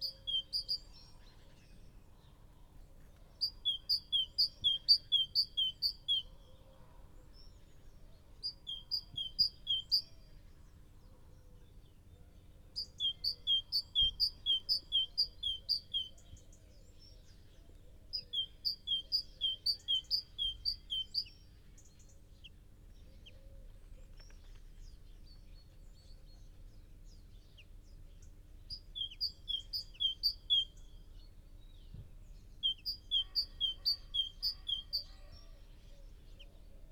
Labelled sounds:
Great Tit (Parus major)
- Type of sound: call